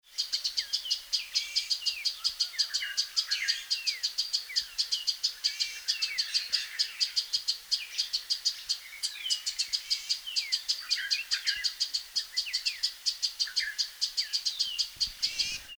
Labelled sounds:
Bates's Sunbird (Cinnyris batesi)
- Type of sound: call
- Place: Kalwelwa area, Mwinilunga, North-Western province, Zambia
- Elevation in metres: 1400
- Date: 2020-06-30